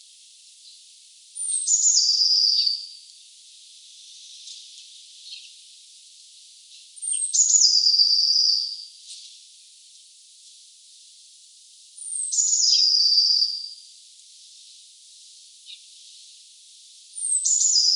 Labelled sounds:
Eurasian Blue Tit (Cyanistes caeruleus)
- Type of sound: song